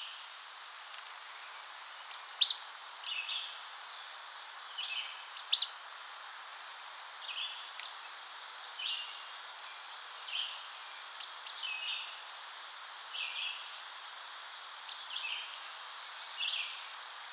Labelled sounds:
Acadian Flycatcher (Empidonax virescens)
- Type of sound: call